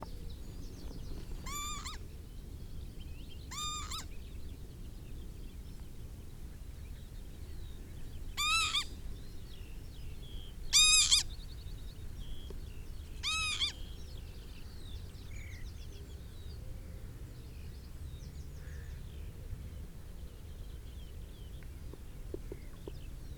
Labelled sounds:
Northern Lapwing (Vanellus vanellus)
- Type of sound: call, flight call
- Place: Ryedale District (near West Heslerton), North Yorkshire, England, United Kingdom
- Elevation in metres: 150
- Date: 2016-06-24 07:00